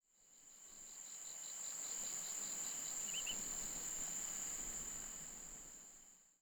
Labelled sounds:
Terek Sandpiper (Xenus cinereus)
- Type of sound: nocturnal flight call
- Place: Jiuduansha Wetland National Nature Reserve, Shanghai, China
- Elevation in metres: 0
- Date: 2023-09-07 00:38